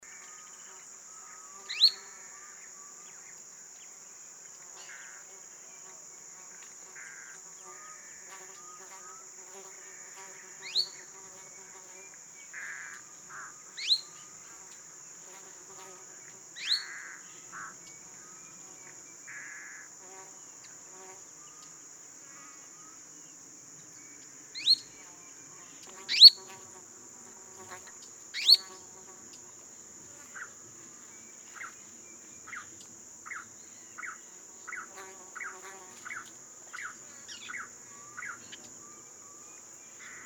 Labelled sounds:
Yellow-olive Flatbill (Tolmomyias sulphurescens)
- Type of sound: call
- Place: Miranda, MS. Refúgio da Ilha, Brazil
- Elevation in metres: 110
- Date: 2003-03-24 06:53
- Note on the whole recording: edge of dry forest